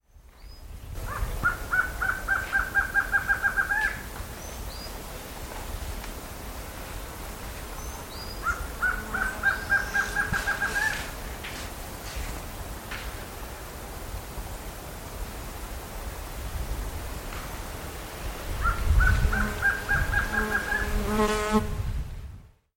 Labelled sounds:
Streak-backed Antshrike (Thamnophilus insignis)
- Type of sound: song
- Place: La Escalera, Bolívar, Venezuela
- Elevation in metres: 1400
- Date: 2015-02-11 00:00